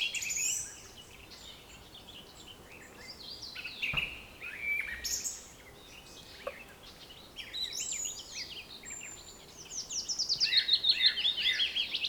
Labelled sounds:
Song Thrush (Turdus philomelos)
- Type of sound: song